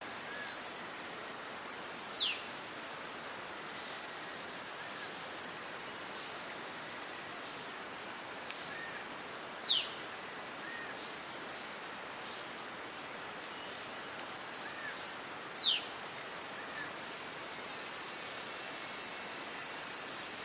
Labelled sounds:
Greenish Elaenia (Myiopagis viridicata)
- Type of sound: call
- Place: Fagundes Varela, Rio Grande do Sul, Brazil
- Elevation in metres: 600
- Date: 2013-02-20 16:00